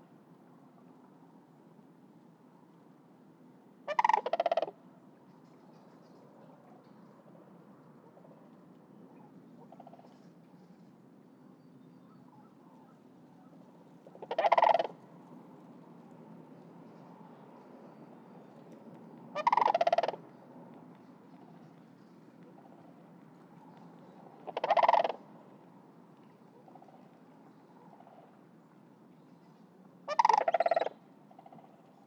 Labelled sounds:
Sandhill Crane (Antigone canadensis)
- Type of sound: call